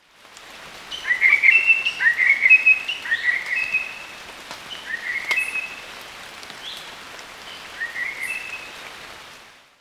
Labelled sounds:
Crow-billed Drongo (Dicrurus annectens)
- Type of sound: song
- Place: KM 16-18, Kaengkrachan NP, Thailand
- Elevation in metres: 380
- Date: 2014-07-25 09:00